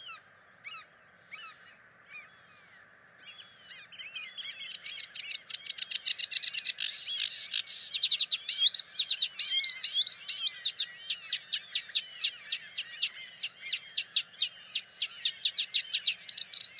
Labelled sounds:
Sedge Warbler (Acrocephalus schoenobaenus)
- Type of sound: song